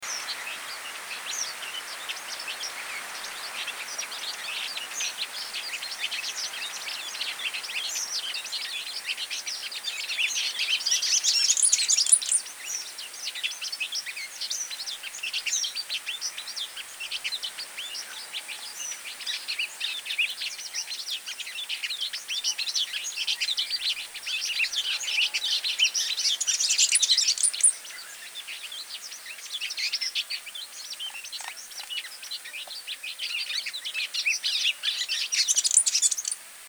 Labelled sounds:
Whyte's Double-collared Sunbird (Cinnyris whytei)
- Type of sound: song
- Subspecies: whytei
- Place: Rocky outcrop near Chowo Forest patch, Nyika NP, Chitipa, Northern Region, Malawi
- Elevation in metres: 2200
- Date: 2015-12-02 06:11